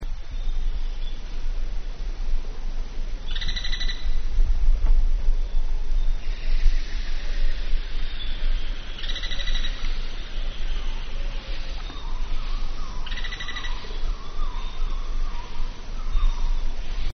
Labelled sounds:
Zimmer's Tody-Tyrant (Hemitriccus minimus)
- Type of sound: song
- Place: Parque Estadual do Cantão - Tocantins, Brazil
- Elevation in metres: 150
- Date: 2006-04-26 08:40